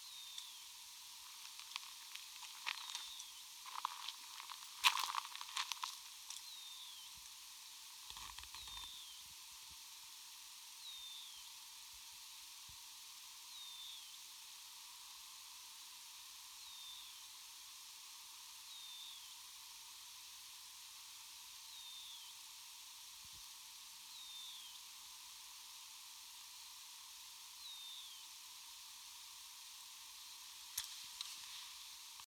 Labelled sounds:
Band-winged Nightjar (Systellura longirostris)
- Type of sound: call